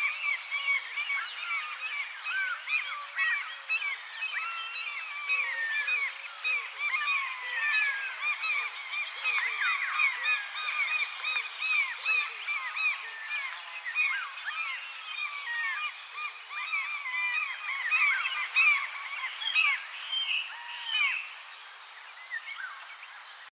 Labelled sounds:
Common Gull (Larus canus)